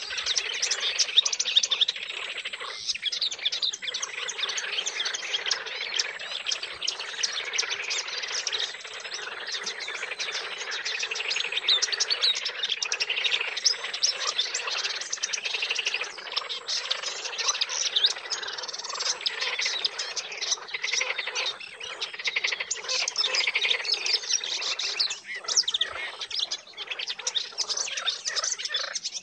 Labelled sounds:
Marsh Warbler (Acrocephalus palustris)